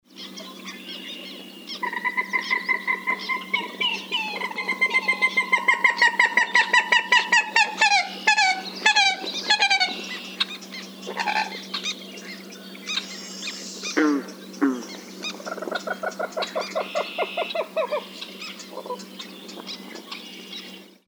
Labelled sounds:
Common Gallinule (Gallinula galeata)
- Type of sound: song
- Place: Baie-du-Febvre, Nicolet-Yamaska, Québec, Canada
- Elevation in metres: 10
- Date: 2017-06-10 08:09